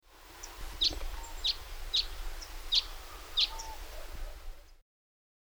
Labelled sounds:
Common Redpoll (Acanthis flammea)
- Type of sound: flight call
- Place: Gmina Dzierzgowo (near Szemplino Czarne), nidzicki, warmińsko-mazurskie, Poland
- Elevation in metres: 140
- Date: 2017-11-04 09:00